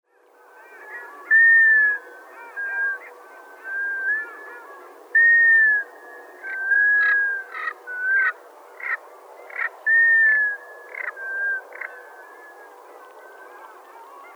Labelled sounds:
Black Scoter (Melanitta americana)
- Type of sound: call, song, wing noise
- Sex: male
- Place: Les Escoumins, La Haute-Côte-Nord, Québec, Canada
- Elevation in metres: 0
- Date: 2015-05-16 07:04
- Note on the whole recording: Two groups of 5-7 males and 2 females. Habitat: rocky coastline, mud flats